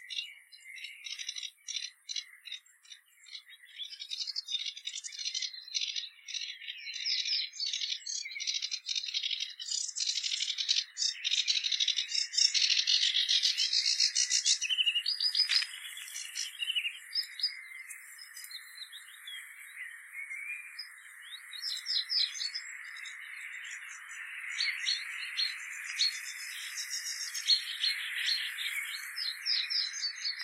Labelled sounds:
Sedge Warbler (Acrocephalus schoenobaenus)
- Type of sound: song